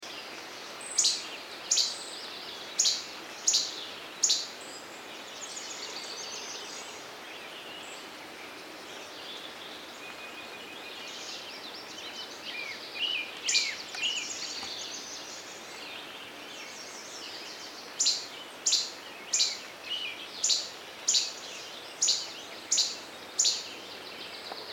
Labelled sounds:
Least Flycatcher (Empidonax minimus)
- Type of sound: song
- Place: Revelstoke, Columbia-Shuswap, British Columbia, Canada
- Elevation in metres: 440
- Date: 2016-06-23 08:30